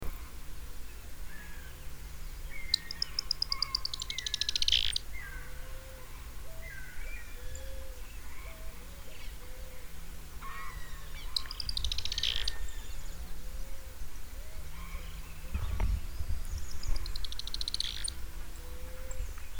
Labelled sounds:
Fork-tailed Flycatcher (Tyrannus savana)
- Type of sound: song
- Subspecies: savana
- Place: Forestal Belga (Cruce Caballero), San Pedro, Misiones, Argentina
- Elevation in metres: 420
- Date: 2019-10-14 10:00
- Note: BLL524-10 "AVES ARGENTINAS/AOP Inventario Fauna"